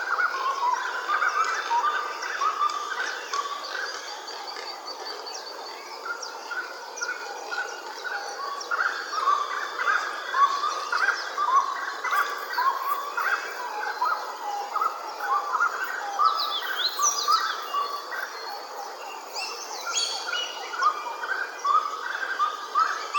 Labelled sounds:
Grey-cowled Wood Rail (Aramides cajaneus)
- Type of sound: song